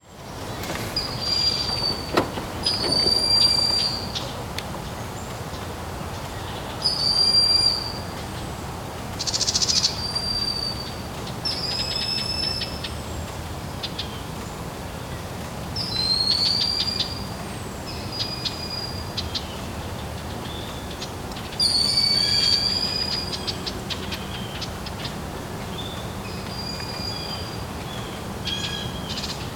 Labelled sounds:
Broad-winged Hawk (Buteo platypterus)
- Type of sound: call
- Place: Evansburg State Park, Montgomery County, Pennsylvania, United States
- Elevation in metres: 60
- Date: 2014-07-29 06:33
- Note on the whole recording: Whining fledged juveniles